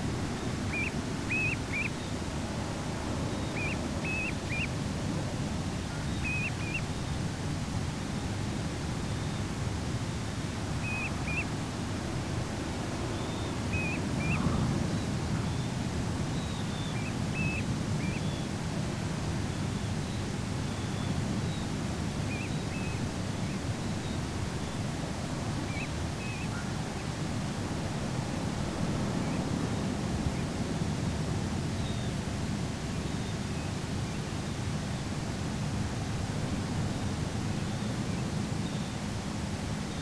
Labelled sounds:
Common Ringed Plover (Charadrius hiaticula)
- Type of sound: nocturnal flight call